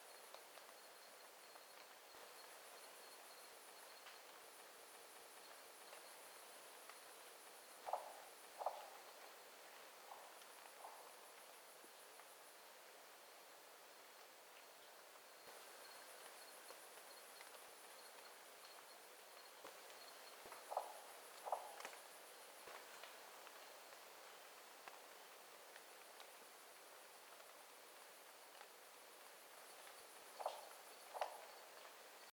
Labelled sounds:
Cinnabar Boobook (Ninox ios)
- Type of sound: song